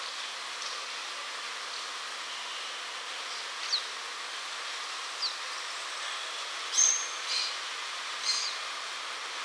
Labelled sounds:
Ortolan Bunting (Emberiza hortulana)
- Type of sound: nocturnal flight call
- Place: Premià de Mar, Spain
- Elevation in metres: 0
- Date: 2022-09-08 08:30